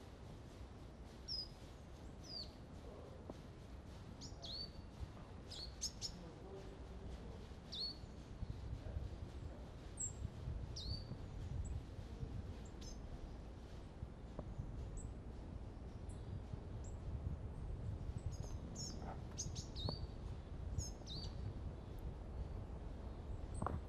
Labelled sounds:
Coal Tit (Periparus ater)
- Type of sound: call, song
- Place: Lypa, Dolyns'kyi district, Ivano-Frankivsk Oblast, Ukraine
- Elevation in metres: 950
- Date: 2022-11-12 14:00